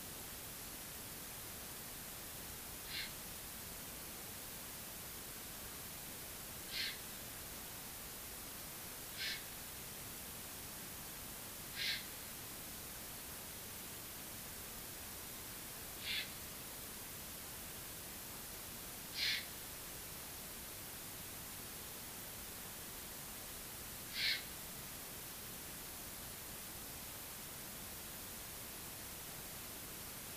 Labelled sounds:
Grey Heron (Ardea cinerea)
- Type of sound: nocturnal flight call
- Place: Uppsala, Uppsala, Uppsala län, Sweden
- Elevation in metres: 30
- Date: 2022-05-15 23:00
- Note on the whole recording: Nocmig in suburban Uppsala. Telinga parabolic with Zoom F2 unedited